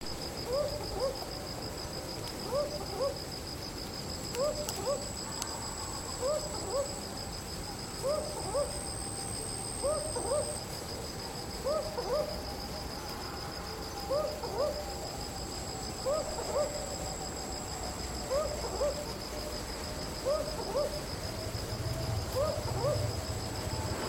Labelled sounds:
Timor Boobook (Ninox fusca)
- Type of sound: song
- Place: camplong Timor, Indonesia
- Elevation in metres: 110
- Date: 2015-09-30 19:00